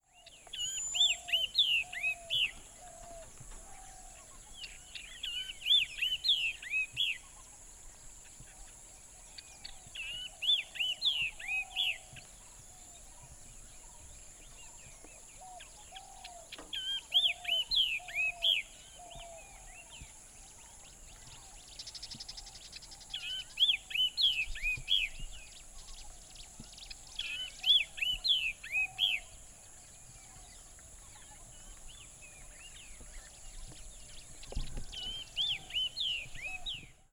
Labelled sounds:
Yellow-eyed Babbler (Chrysomma sinense)
- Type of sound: song
- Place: Udawalawa National Park, Sri Lanka
- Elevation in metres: 100
- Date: 2018-12-18 17:00
- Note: Singing fully exposed from top of open, scrubby bush where seen well